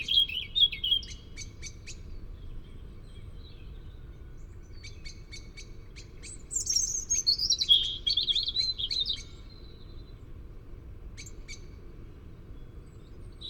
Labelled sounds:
European Robin (Erithacus rubecula)
- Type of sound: song
- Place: Ryedale District (near Helperthorpe), North Yorkshire, England, United Kingdom
- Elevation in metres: 80
- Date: 2009-02-19
- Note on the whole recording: Robin song ... not filtered ... parabolic ... recorded early morning ... background noise